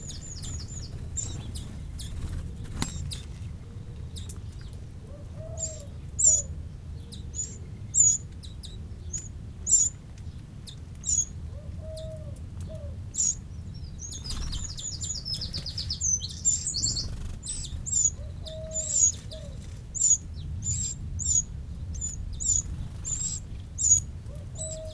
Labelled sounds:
Eurasian Wren (Troglodytes troglodytes)
- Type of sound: call
- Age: juvenile
- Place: Ryedale District (near Helperthorpe), North Yorkshire, England, United Kingdom
- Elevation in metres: 80
- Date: 2014-07-19 05:39
- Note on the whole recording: Wren fledgling calls ... recorded close to a nest ... not filtered ... Olympus LS 11 intergral mics